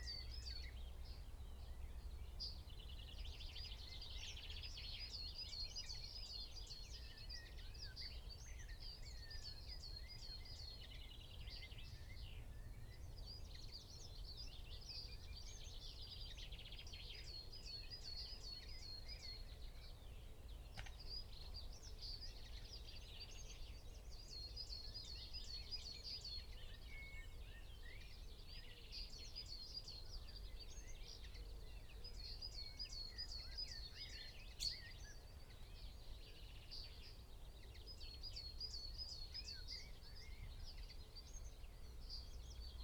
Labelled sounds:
Willow Warbler (Phylloscopus trochilus)
- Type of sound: song